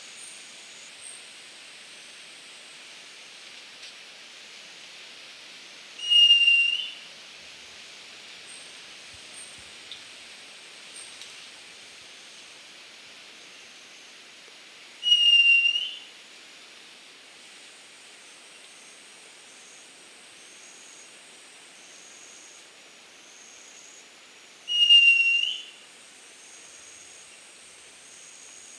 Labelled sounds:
Brown-winged Schiffornis (Schiffornis turdina)
- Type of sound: begging call